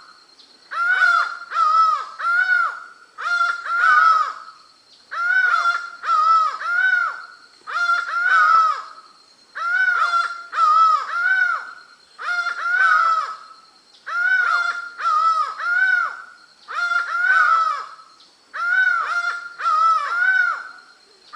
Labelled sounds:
Laughing Falcon (Herpetotheres cachinnans)
- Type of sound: song